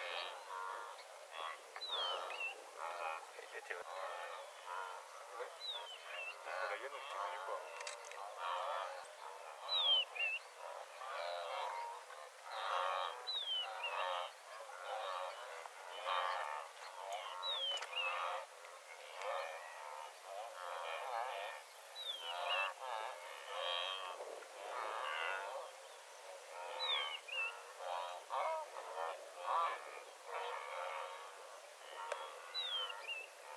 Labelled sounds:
Rufous-naped Lark (Mirafra africana)
- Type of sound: call